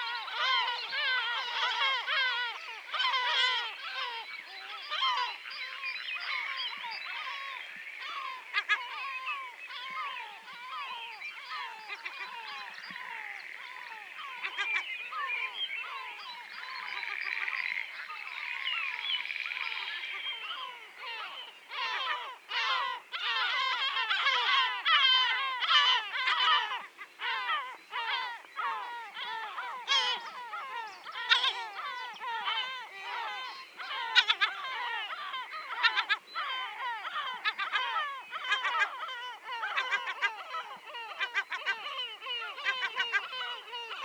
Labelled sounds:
Yellow-legged Gull (Larus michahellis)